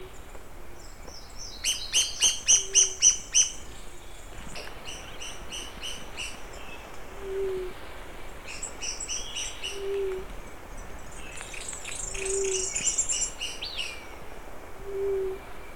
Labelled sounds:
Streak-capped Treehunter (Thripadectes virgaticeps)
- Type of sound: song
- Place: Yacambu NP, Lara, Venezuela
- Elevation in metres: 1300
- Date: 1997-03-08 09:00
- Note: ID certainty 100%. (Archiv. tape 54 side A track 24 seq. C)